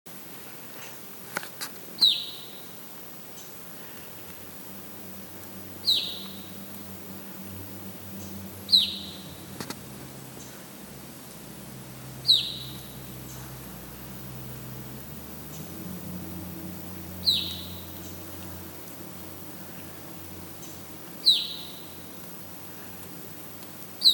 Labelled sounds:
Evening Grosbeak (Hesperiphona vespertina)
- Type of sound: call
- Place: Otis, Tillamook County, Oregon, United States
- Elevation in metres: 500
- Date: 2016-08-09 13:00
- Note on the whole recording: iPhone